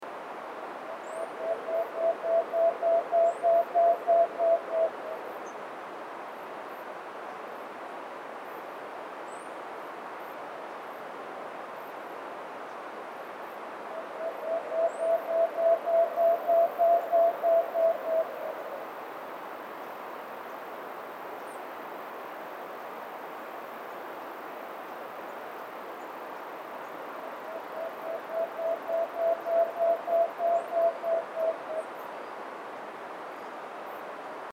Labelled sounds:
Plain-backed Antpitta (Grallaria haplonota)
- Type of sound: song
- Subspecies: chaplinae
- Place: Rio Bombuscaro area, Podocarpus NP, Zamora Chinchipe, Ecuador
- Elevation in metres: 1400
- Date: 2018-04-03